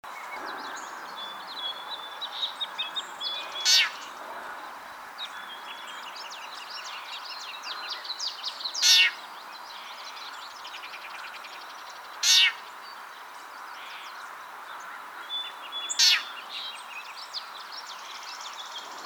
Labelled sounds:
Yellow-breasted Chat (Icteria virens)
- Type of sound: call
- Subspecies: auricollis
- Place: San Joquin Wildlife Sanctuary, Irvine, Orange County, California, United States
- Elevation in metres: 10
- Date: 2015-05-17 10:45